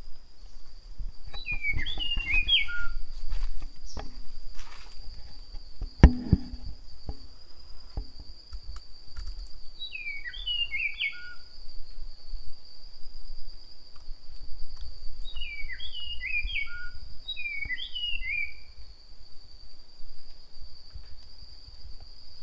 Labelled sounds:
Sooty-headed Wren (Pheugopedius spadix)
- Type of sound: song